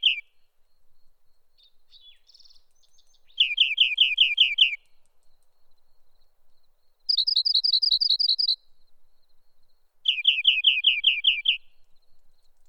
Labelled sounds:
Rock Wren (Salpinctes obsoletus)
- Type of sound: song